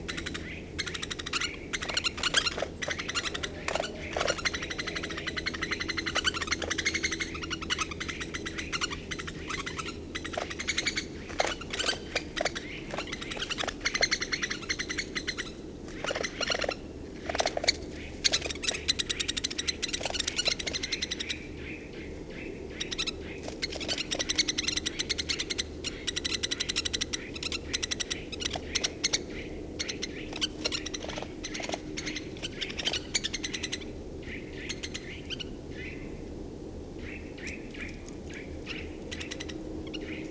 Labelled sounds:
Lesser Spotted Woodpecker (Dryobates minor)